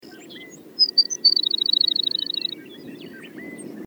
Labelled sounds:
Baird's Sparrow (Centronyx bairdii)
- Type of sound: song
- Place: Judith Gap, Wheatland County, Montana, United States
- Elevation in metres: 1500
- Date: 2015-06-09 07:18